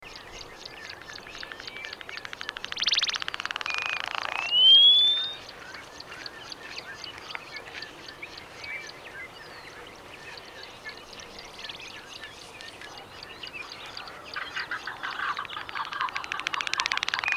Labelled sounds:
Cape Clapper Lark (Mirafra apiata)
- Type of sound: song
- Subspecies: apiata
- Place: Darling Wildflower Route, Western Cape, South Africa
- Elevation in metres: 80
- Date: 2015-09-14 08:00
- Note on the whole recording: song during flight displays in which the bird flew straight up from a small bush and then descended more slowly while clapping its wings and singing